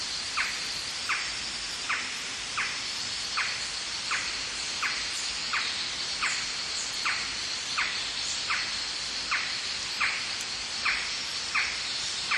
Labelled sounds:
Barred Forest Falcon (Micrastur ruficollis)
- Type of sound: call
- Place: Sesmarias, Ubatuba, São Paulo, Brazil
- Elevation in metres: 120
- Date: 2016-11-25 07:39
- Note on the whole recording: Ave gravada em mata Atlântica de encosta, de fisionomia preservada, ao longo de um córrego florestal no bairro Sesmarias , em Ubatuba/SP, Brasil . O Falcão passou a Vocalizar após um Spizaetus tyrannus passar voando e vocalizando acima do dossel da mata . Após alguns minutos com ele em silêncio, usei o playback da espécie para conseguir um registro , e eis que o Falcão iniciou essa longa vocalização que foi gravada até o fim do canto , perdendo apenas as primeiras notas (cerca de 5 segundos) , pois foi o tempo que levei para armar o gravador . Era um individuo adulto e provavelmente macho. O dia era de muito calor e com céu limpo e azul , e durante a gravação ainda estava escuro naquele trecho da mata